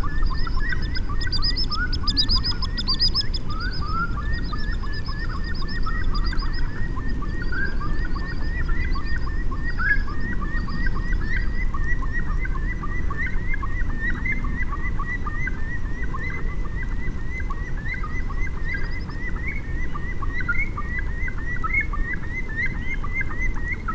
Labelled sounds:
Eurasian Curlew (Numenius arquata)